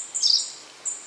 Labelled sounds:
Two-barred Warbler (Phylloscopus plumbeitarsus)
- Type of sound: call, short call
- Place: Murino, Slyudyansky District, Irkutskaya oblast', Russian Federation
- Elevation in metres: 460
- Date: 2019-06-19 14:00